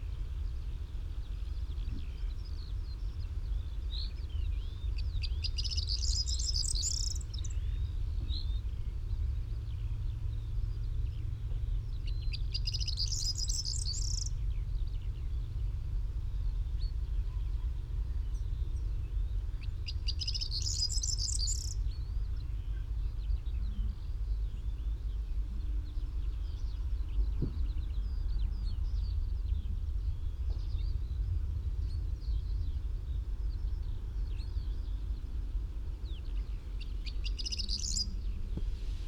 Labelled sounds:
Corn Bunting (Emberiza calandra)
- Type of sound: song